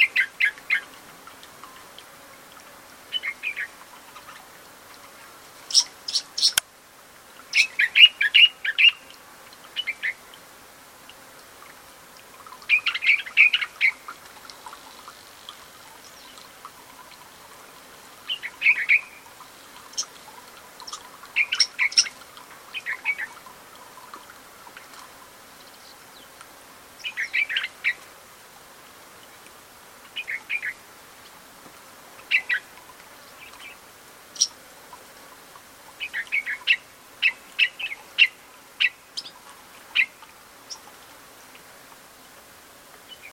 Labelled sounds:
Dark-capped Bulbul (Pycnonotus tricolor)
- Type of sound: call